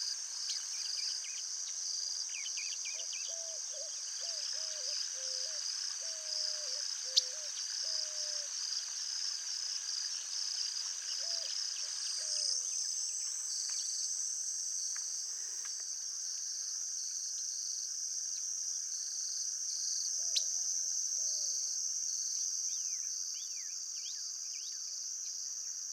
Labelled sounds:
Painted Bunting (Passerina ciris)
- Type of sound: call